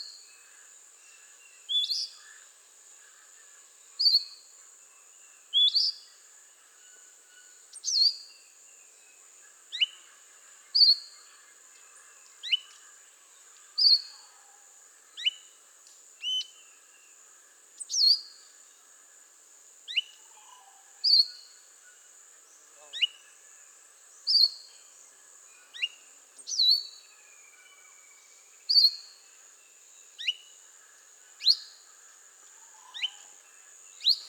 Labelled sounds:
Thick-billed Euphonia (Euphonia laniirostris)
- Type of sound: call, song
- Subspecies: laniirostris
- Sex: male
- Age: adult
- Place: Área Protegida y Reserva Natural Aquicuana, near Riberalta, Bolivia
- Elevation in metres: 140
- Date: 2023-10-19 17:54
- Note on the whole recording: male perched on top of a tall tree